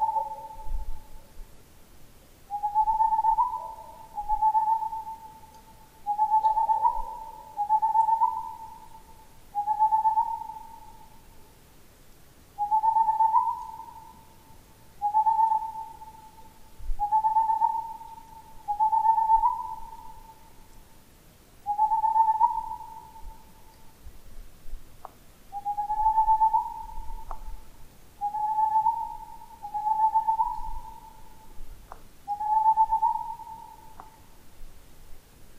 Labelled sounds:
Boreal Owl (Aegolius funereus)
- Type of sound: song